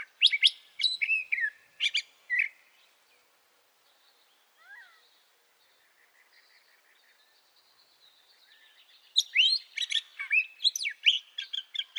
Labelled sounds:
Curve-billed Thrasher (Toxostoma curvirostre)
- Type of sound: song